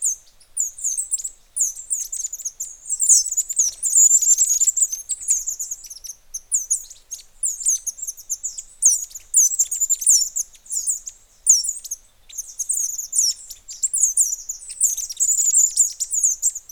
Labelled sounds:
Gilt-edged Tanager (Tangara cyanoventris)